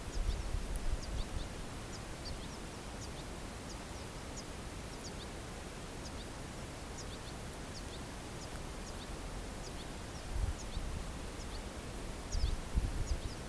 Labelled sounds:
European Goldfinch (Carduelis carduelis)
- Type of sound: call
- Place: Radwanderrastplatz (near Haselünne), Niedersachsen, Germany
- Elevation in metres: 10
- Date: 2023-08-12 11:55
- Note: Thanks a lot to Francesco Barberini for identification